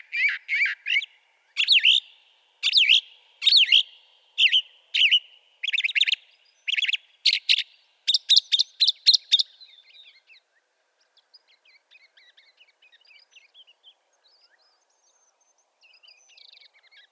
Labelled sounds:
Northern Mockingbird (Mimus polyglottos)
- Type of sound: song